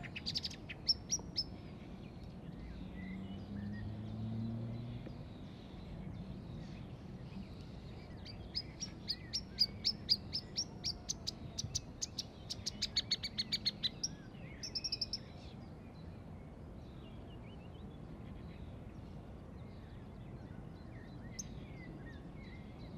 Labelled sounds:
Marsh Warbler (Acrocephalus palustris)
- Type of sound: song